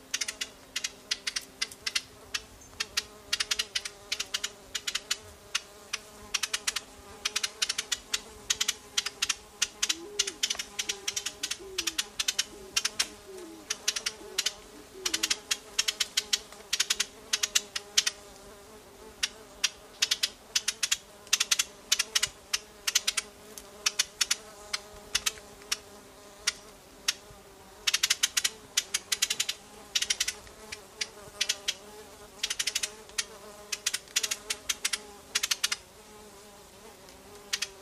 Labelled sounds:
Bar-winged Wood Wren (Henicorhina leucoptera)
- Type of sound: alarm call